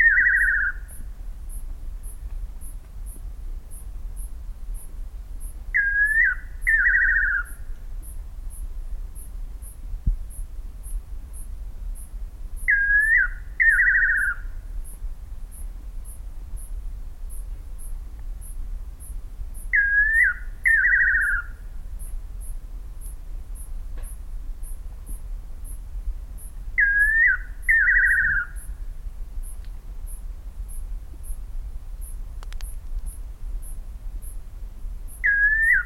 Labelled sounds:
Black-shouldered Nightjar (Caprimulgus nigriscapularis)
- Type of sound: song